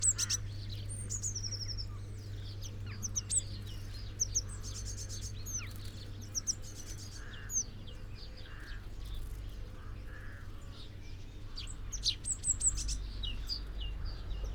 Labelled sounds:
Eurasian Blue Tit (Cyanistes caeruleus)
- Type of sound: call
- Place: Ryedale District (near Helperthorpe), North Yorkshire, England, United Kingdom
- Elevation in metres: 80
- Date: 2018-01-22 07:40